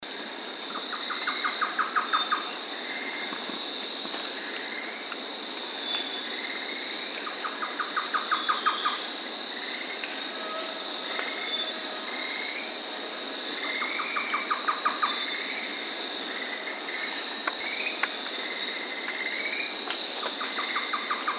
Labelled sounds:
Orange-breasted Trogon (Harpactes oreskios)
- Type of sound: song
- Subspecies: dulitensis
- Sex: male
- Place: Bakalalan to Mt Murud trail, Sarawak, Malaysia
- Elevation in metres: 1150
- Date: 2014-04-13 08:12